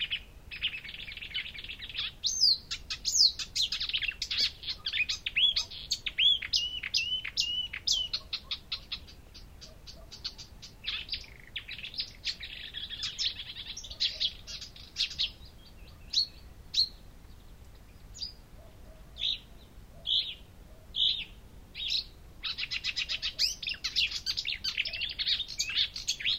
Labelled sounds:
Marsh Warbler (Acrocephalus palustris)
- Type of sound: song